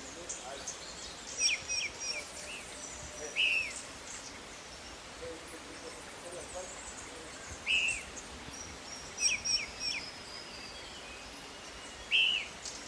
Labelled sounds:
Great Thrush (Turdus fuscater)
- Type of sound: call